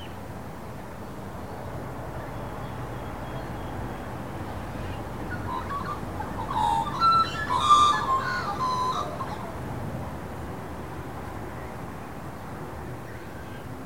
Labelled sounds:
Australian Magpie (Gymnorhina tibicen)